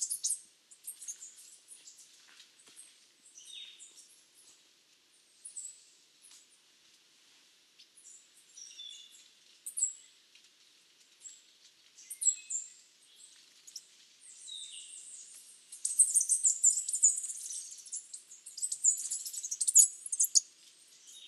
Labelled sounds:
Black-cheeked Warbler (Basileuterus melanogenys)